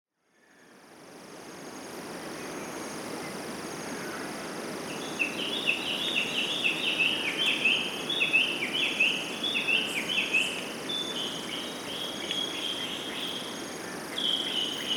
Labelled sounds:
Black-browed Triller (Lalage atrovirens)
- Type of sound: song
- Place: Kota Waisai, Kabupaten Raja Ampat, Papua Barat, Indonesia
- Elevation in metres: 30
- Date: 2019-08-27 07:30